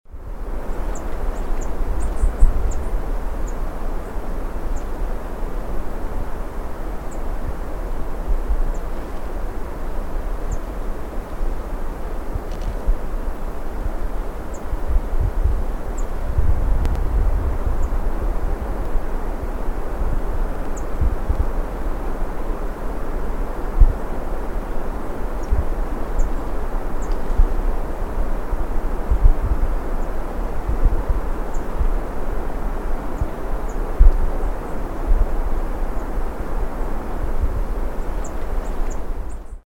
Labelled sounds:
Golden-collared Tanager (Iridosornis jelskii)
- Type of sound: call
- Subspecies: bolivianus
- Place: Layamani area, Japumayo Valley, Cusco, Peru
- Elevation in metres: 3050
- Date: 2009-06-11 11:00
- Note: 3 birds, very quiet